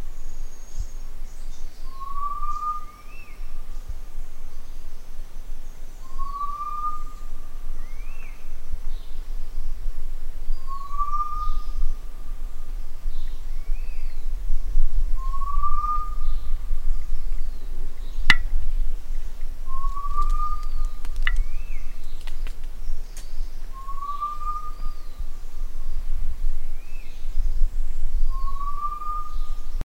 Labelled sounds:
Hill Partridge (Arborophila torqueola)
- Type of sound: call